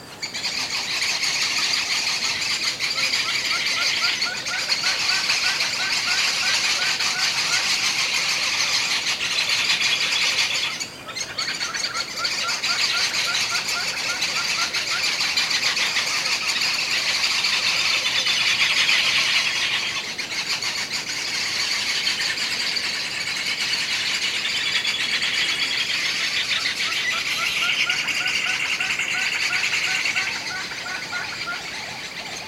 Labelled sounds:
Brown Babbler (Turdoides plebejus)
- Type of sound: call, song
- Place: Kataba1 (near Kafountine), Bignona, Ziguinchor Region, Senegal
- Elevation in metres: 10
- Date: 2023-12-12 10:00
- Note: Chorus and calls. +6db